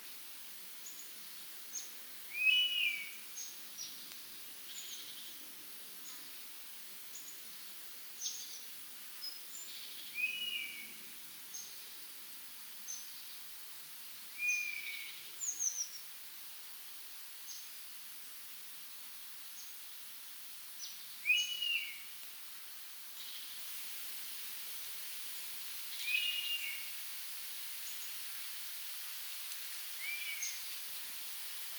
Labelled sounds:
European Honey Buzzard (Pernis apivorus)
- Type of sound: alarm call
- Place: Saint-Germain-les-Vergnes, Corrèze, Nouvelle-Aquitaine, France
- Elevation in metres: 400
- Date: 2019-08-02 13:35